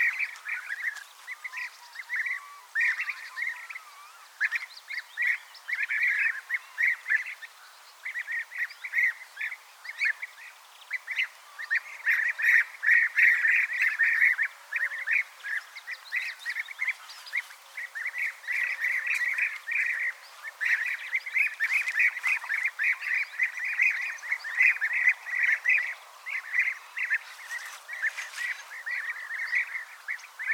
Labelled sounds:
European Bee-eater (Merops apiaster)
- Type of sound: flight call